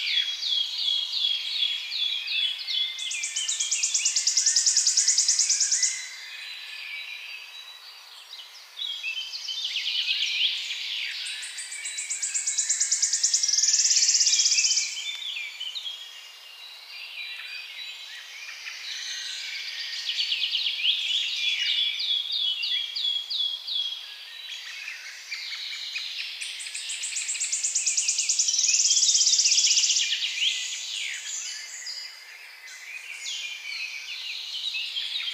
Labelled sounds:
Wood Warbler (Phylloscopus sibilatrix)
- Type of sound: song